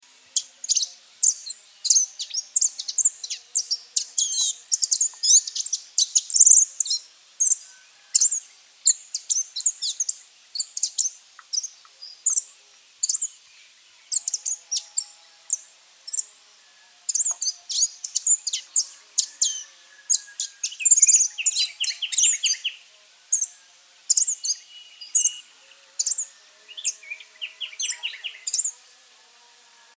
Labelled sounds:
African Dusky Flycatcher (Muscicapa adusta)
- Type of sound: song
- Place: Dinsho, Bale Mnts, Ethiopia
- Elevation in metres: 3200
- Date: 2015-12-13